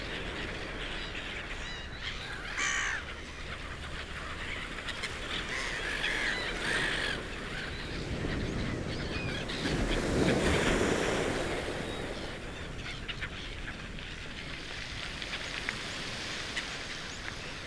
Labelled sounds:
Black-headed Gull (Chroicocephalus ridibundus)
- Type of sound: call, flight call
- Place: Amble, Northumberland, England, United Kingdom
- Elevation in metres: 0
- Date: 2016-11-17 15:28